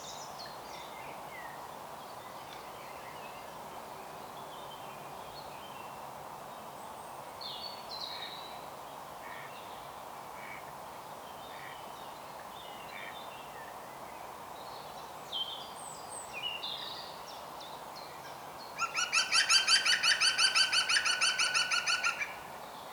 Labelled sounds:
European Green Woodpecker (Picus viridis)